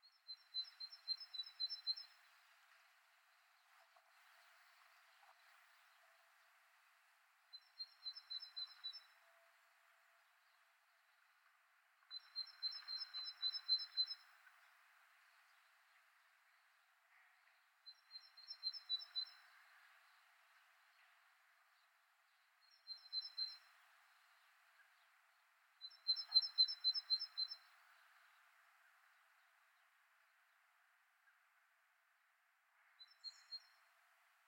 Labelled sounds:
Great Tit (Parus major)
- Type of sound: song